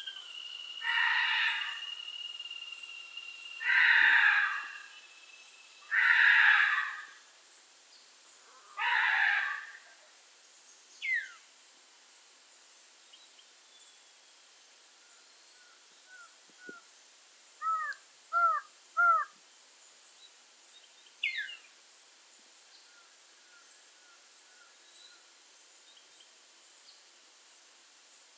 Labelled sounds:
White-shouldered Antshrike (Thamnophilus aethiops)